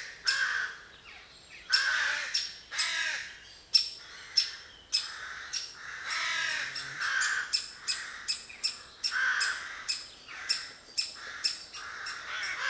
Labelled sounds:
Great Spotted Woodpecker (Dendrocopos major)